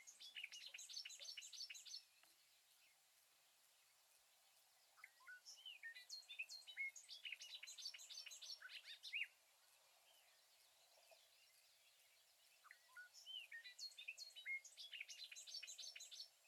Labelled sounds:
Bobolink (Dolichonyx oryzivorus)
- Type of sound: song